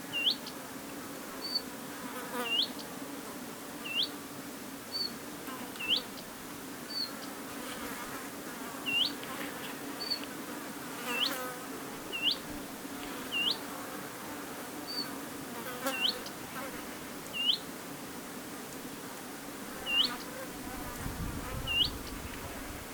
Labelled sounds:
Common Redstart (Phoenicurus phoenicurus)
- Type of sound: alarm call